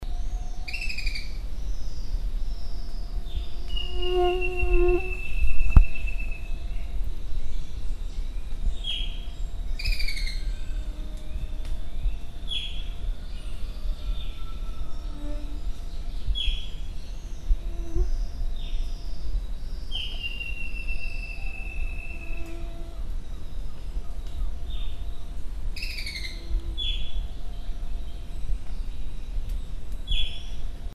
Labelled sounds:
Eye-ringed Tody-Tyrant (Hemitriccus orbitatus)
- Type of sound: call
- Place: Sítio do Cervo, Miracatú-SP, Brazil
- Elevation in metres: 50
- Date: 2008-11-24 07:30